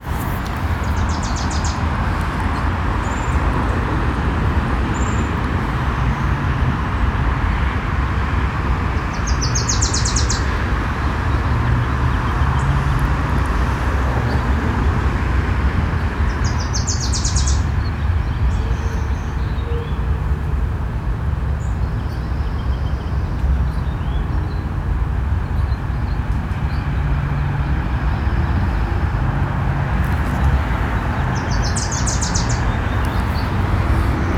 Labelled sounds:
Wilson's Warbler (Cardellina pusilla)
- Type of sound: song
- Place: Bond Park (near Los Angeles), Los Angeles County, California, United States
- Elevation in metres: 120
- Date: 2024-04-15 08:30